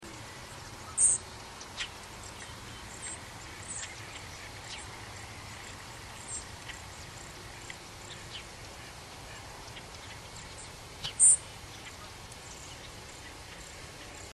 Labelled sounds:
Lincoln's Sparrow (Melospiza lincolnii)
- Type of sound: flight call
- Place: Huntingdon Valley, PA, United States
- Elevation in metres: 50
- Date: 2010-10-10